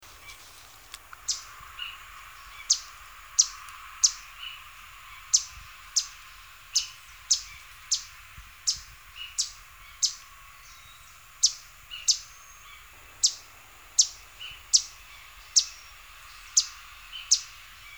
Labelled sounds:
Mangrove Warbler (Setophaga petechia)
- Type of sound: call
- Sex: male
- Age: adult
- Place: Caracaraí, Roraima, Brazil
- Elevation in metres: 50
- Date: 2022-01-10 08:21